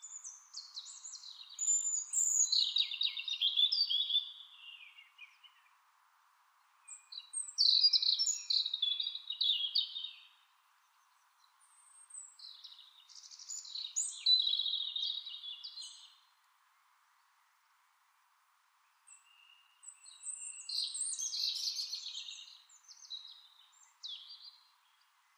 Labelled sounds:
European Robin (Erithacus rubecula)
- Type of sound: song